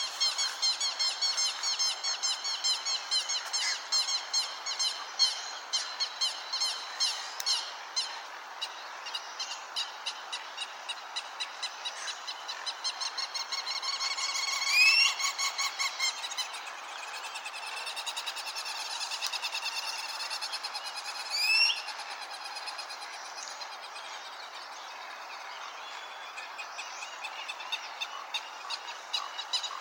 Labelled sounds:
Southern Lapwing (Vanellus chilensis)
- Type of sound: song
- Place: Costa del Este, near Panama City, Panama
- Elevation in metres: 0
- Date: 2020-05-26 07:23
- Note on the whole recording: Three lapwings singing from out on the mudflats at low tide